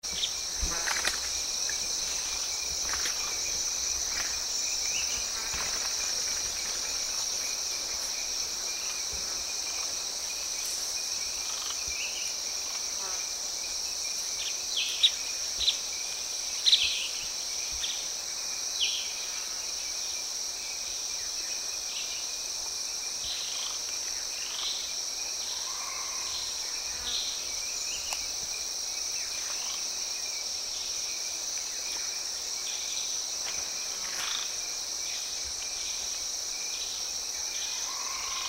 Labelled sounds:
Ashy-headed Green Pigeon (Treron phayrei)
- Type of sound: call, song
- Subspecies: phayrei
- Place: Nameri National Park, Assam, India
- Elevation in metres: 190
- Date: 2012-11-27 10:30
- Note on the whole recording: Several large groups of these birds were seen here in primary forest, keeping to the canopy. Wing flapping and gurgling, snoring type calls heard here from several males and females in riverine habitat. Song is at the end